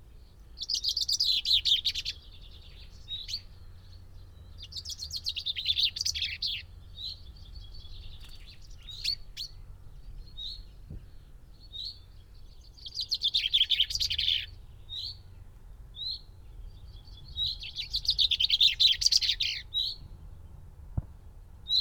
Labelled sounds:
Common Chaffinch (Fringilla coelebs)